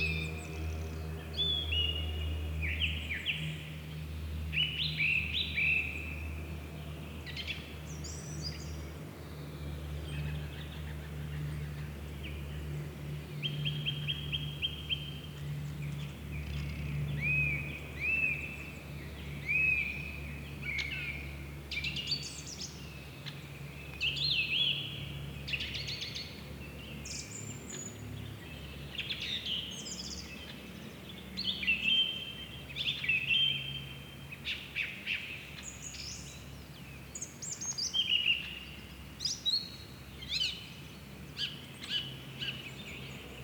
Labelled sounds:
Song Thrush (Turdus philomelos)
- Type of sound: song